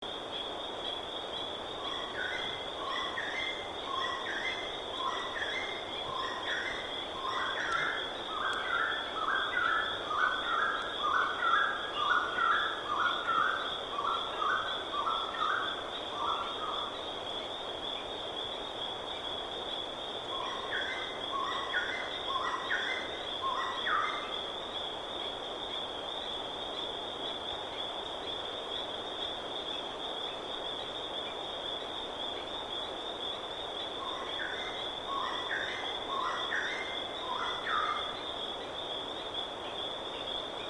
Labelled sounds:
Chestnut Wood Quail (Odontophorus hyperythrus)
- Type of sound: call, song
- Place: La Suiza (SFF Otun/Quimbaya), corregimiento La Florida, Pereira, Risaralda, Colombia
- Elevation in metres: 1900
- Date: 2010-01-29 10:00
- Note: response to playback. sounds like two birds calling